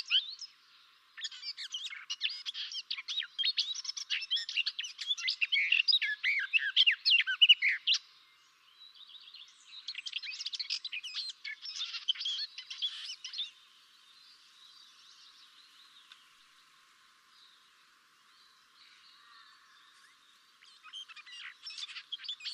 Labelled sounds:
Garden Warbler (Sylvia borin)
- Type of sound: Song